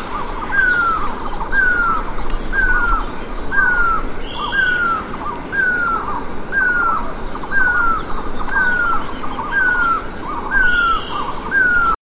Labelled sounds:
Great Barbet (Psilopogon virens)
- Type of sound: song